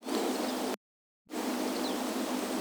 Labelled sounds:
Lapland Longspur (Calcarius lapponicus)
- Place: Torö, Nynäshamn, Stockholms län, Sweden
- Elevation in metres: 30
- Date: 2021-09-21 09:30